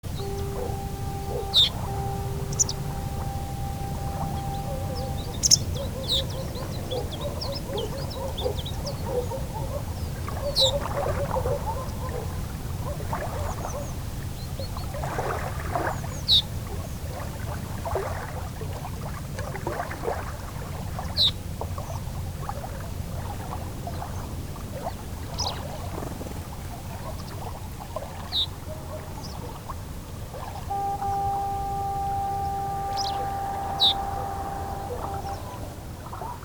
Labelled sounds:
Common Reed Bunting (Emberiza schoeniclus)
- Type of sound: call
- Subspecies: schoeniclus
- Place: Mariinsko-Posadskiy rayon, Chuvashia, Russian Federation
- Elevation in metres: 50
- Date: 2019-09-11 08:30